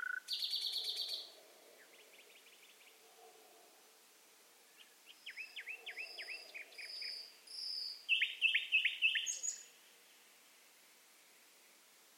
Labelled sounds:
Common Nightingale (Luscinia megarhynchos)
- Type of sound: song